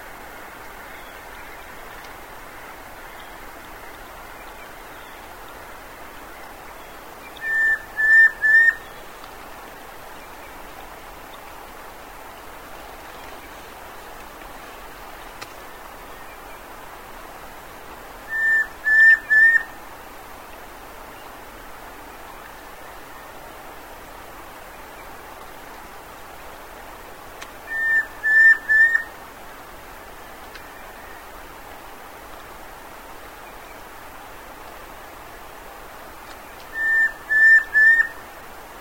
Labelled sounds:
Rufous-faced Antpitta (Grallaria erythrotis)
- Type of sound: song